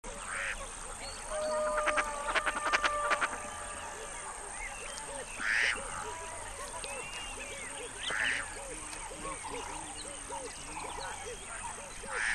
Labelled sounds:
Yellow-billed Duck (Anas undulata)
- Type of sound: call
- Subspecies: undulata
- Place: northwest of Lk Mburo NP, Uganda
- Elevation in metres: 1340
- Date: 2015-09-11 15:58